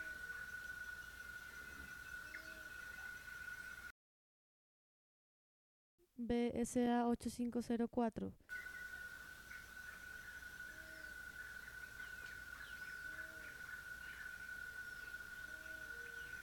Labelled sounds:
Grey-headed Dove (Leptotila plumbeiceps)